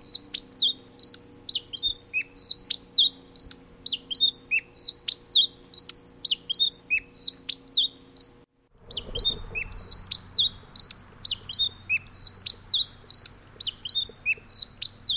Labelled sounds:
Timberline Wren (Thryorchilus browni)